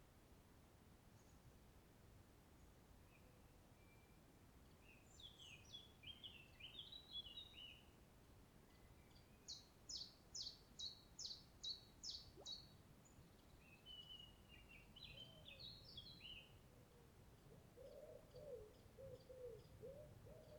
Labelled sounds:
Common Chiffchaff (Phylloscopus collybita)